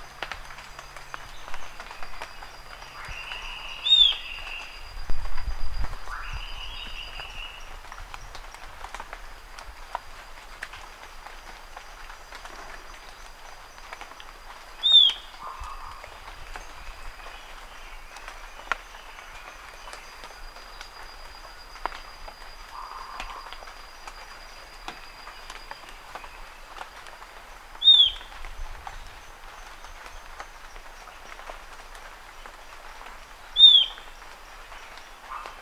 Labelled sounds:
Ochre-breasted Antpitta (Grallaricula flavirostris)
- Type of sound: song